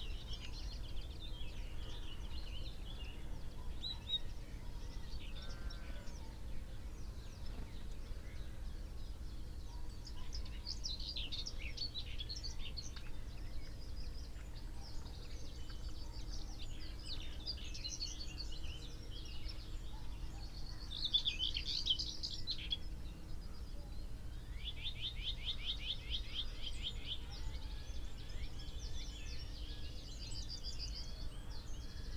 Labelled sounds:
Common Whitethroat (Curruca communis)
- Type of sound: song